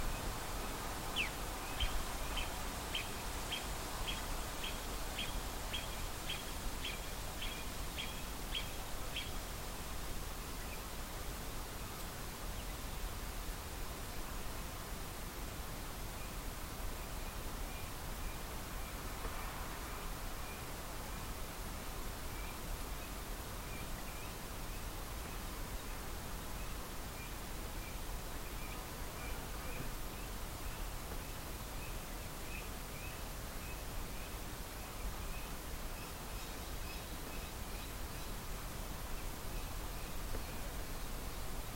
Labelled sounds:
Lesser Honeyguide (Indicator minor)
- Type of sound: call
- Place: Graaff-Reinet, Western District, Eastern Cape, South Africa
- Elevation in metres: 1200
- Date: 2017-02-26 09:00